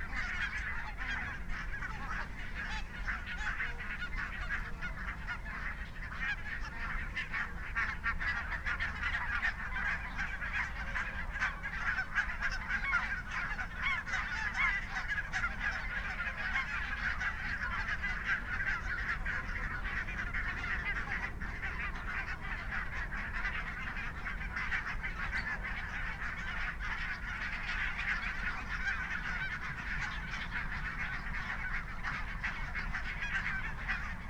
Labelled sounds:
Barnacle Goose (Branta leucopsis)